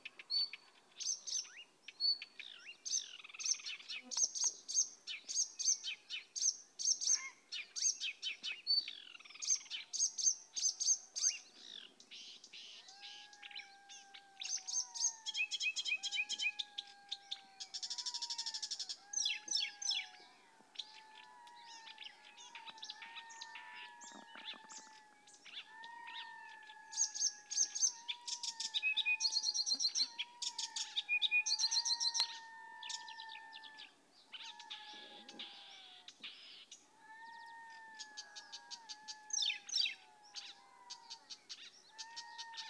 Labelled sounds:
Blyth's Reed Warbler (Acrocephalus dumetorum)
- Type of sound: song